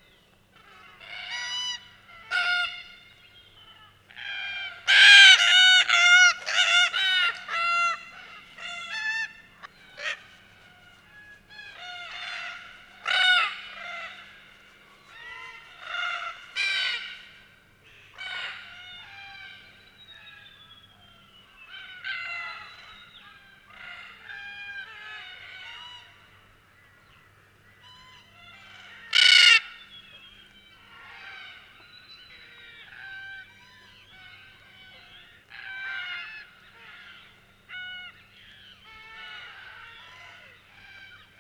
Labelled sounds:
Red-tailed Black Cockatoo (Calyptorhynchus banksii)
- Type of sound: call